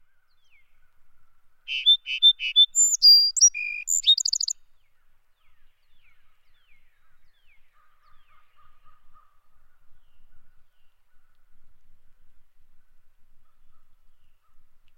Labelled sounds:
Song Sparrow (Melospiza melodia)
- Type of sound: song
- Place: Sewanee, Franklin County, Tennessee, United States
- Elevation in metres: 580
- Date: 2008-03-09 09:35
- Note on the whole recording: Singing from tops of shrubs and small trees near shore of small lake